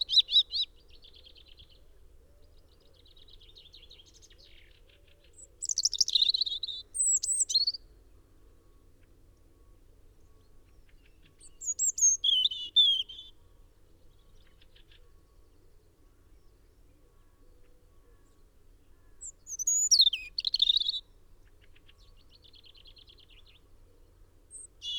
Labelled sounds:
European Robin (Erithacus rubecula)
- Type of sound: song